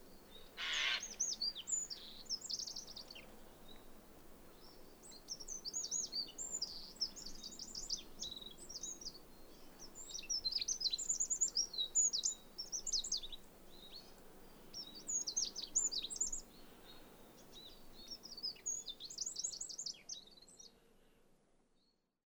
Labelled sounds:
Eurasian Wren (Troglodytes troglodytes)
- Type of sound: song